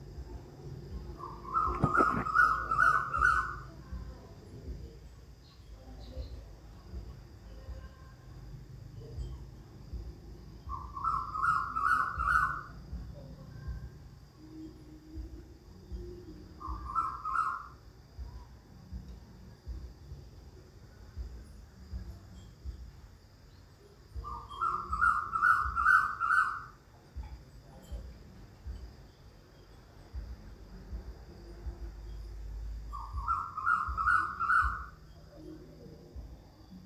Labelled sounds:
Asian Koel (Eudynamys scolopaceus)
- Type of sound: call
- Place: Lampang, Mueang Lampang District, Lampang, Thailand
- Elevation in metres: 240
- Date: 2022-04-16 18:30